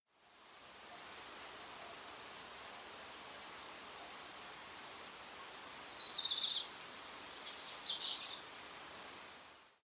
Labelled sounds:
Black Redstart (Phoenicurus ochruros)
- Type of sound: call, song
- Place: Lunteren, Ede, Gelderland, Netherlands
- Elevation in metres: 10
- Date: 2020-04-09 02:00